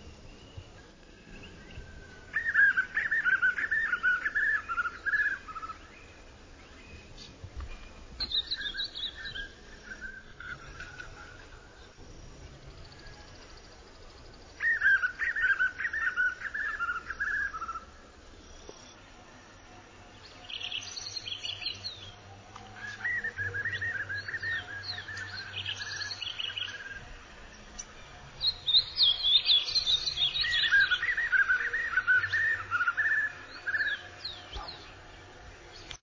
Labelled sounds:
White-eared Puffbird (Nystalus chacuru)